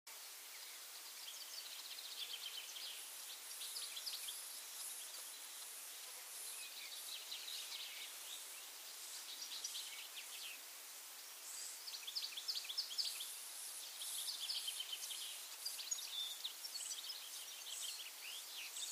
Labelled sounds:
European Goldfinch (Carduelis carduelis)
- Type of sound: call, flight call, song
- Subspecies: parva
- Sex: female, male
- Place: dehesa san francisco, santa olalla del cala, huelva, andalucía, Spain
- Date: 2016-05-21
- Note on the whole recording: Era un día ventoso, cortadas las secciones de las grabaciones con exceso de viento. El lugar donde se han realizado las grabaciones es una finca de monte mediterráneo dedicada a la ganadería ecológica. Mayormente es monte adehesado con algo de hierba pero también hay algunos roquedos, arroyos y abrevaderos